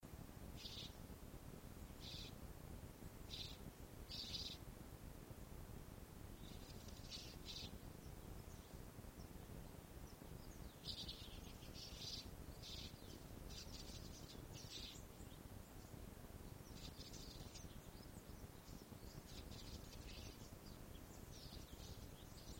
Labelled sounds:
Brown-throated Martin (Riparia paludicola)
- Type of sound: call, song
- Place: Lake Chelekleka, Ethiopia
- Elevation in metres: 1900
- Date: 2013-08-08 11:00
- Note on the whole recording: A number of individuals nesting in Sandbank. Calling while perched on edge of holes